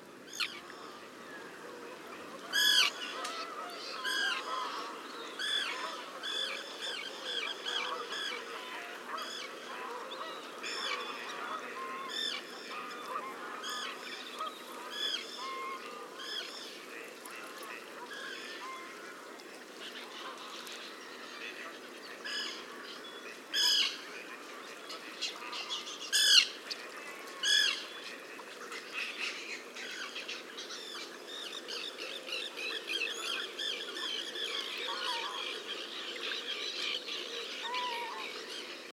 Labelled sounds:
Common Tern (Sterna hirundo)